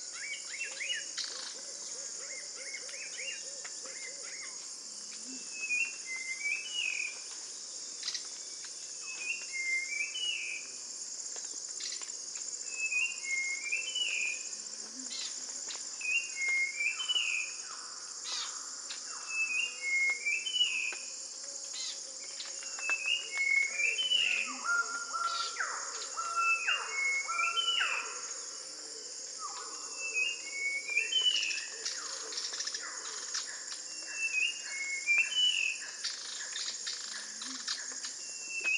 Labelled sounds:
Rusty Mouse-warbler (Origma murina)
- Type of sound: song